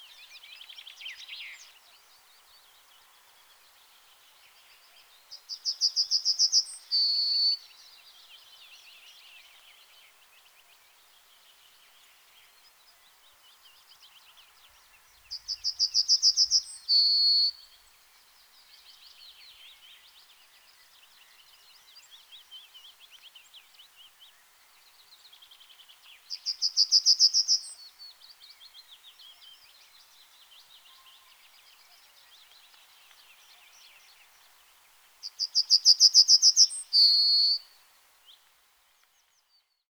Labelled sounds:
Yellowhammer (Emberiza citrinella)
- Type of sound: song